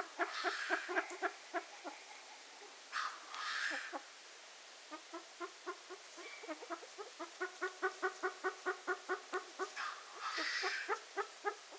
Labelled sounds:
Black Grouse (Lyrurus tetrix)